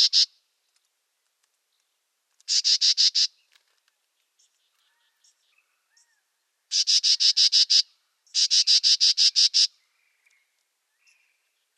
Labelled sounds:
Black-tailed Gnatcatcher (Polioptila melanura)